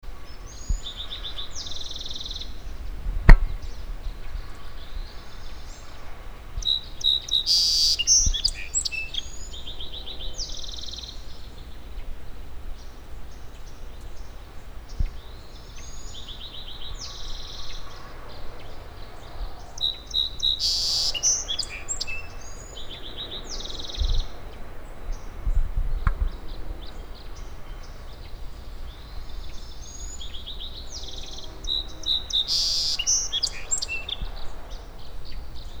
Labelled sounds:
Song Sparrow (Melospiza melodia)
- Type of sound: song
- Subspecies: mailliardi
- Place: Putah Creek Riparian Area, Davis, Yolo Cty, California, United States
- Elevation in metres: 20
- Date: 2015-04-10 09:00